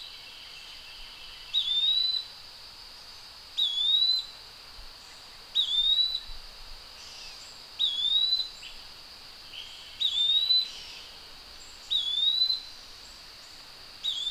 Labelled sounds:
Eastern Wood Pewee (Contopus virens)
- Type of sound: song